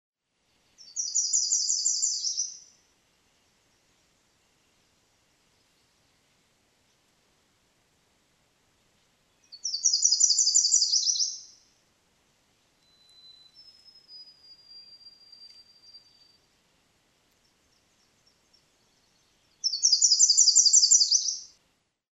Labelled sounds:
Nashville Warbler (Leiothlypis ruficapilla)
- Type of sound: song
- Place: Algonquin Provincial Park, Ontario, Canada
- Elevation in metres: 50
- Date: 2008-05-26